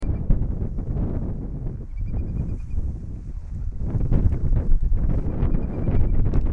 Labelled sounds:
Eurasian Whimbrel (Numenius phaeopus)
- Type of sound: flight call
- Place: Hochfläche östlich Hochdorf an der Enz bei Ludwigsburg, Baden-Württemberg, Germany
- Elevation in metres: 340
- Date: 2013-09-01 09:54
- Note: calls during migration